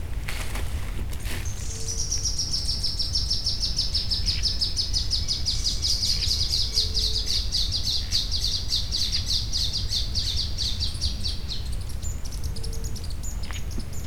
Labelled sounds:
Little Thornbird (Phacellodomus sibilatrix)
- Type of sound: duet, song
- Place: Soldini, Rosario, Santa Fe, Argentina
- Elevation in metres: 40
- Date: 2022-07-23 11:00
- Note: Vocalizando en el sotobosque que crece debajo de unos eucaliptos